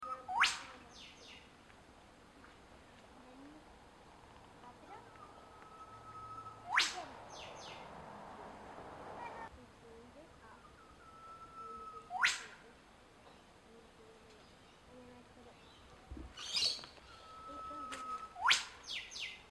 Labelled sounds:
Eastern Whipbird (Psophodes olivaceus)
- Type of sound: call
- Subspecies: olivaceus
- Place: New Lambton, New South Wales, Australia
- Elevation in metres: 50
- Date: 2013-09-25 08:00
- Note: Two birds calling from a suburban garden. People can also be heard talking in the background